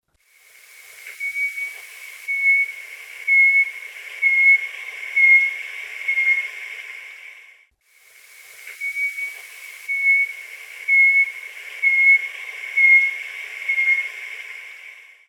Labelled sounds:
Bicolored Antpitta (Grallaria rufocinerea)
- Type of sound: song
- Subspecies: romeroana
- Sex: female
- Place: Sucumbíos: 3 km E of Santa Bárbara, Ecuador
- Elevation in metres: 2700
- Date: 1999-11-11 10:30